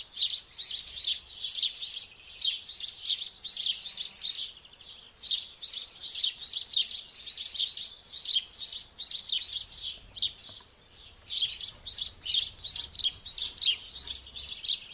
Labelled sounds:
House Sparrow (Passer domesticus)